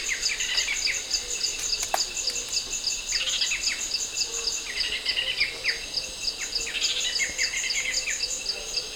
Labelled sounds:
Icterine Greenbul (Phyllastrephus icterinus)
- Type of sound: song
- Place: Kakum National Park, Ghana
- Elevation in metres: 170
- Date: 2018-02-03 09:00